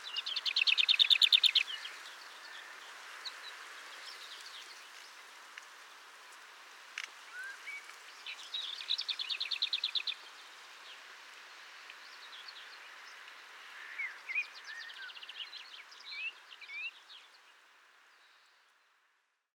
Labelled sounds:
Lesser Whitethroat (Curruca curruca)
- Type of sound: song